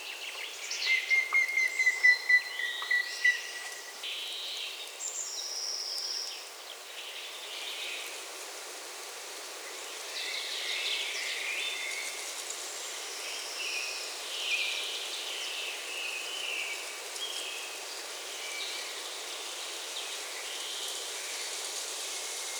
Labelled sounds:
Grey-headed Woodpecker (Picus canus)
- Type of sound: song